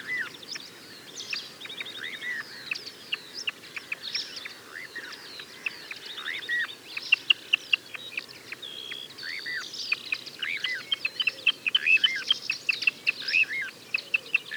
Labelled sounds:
Little Ringed Plover (Charadrius dubius)
- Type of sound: call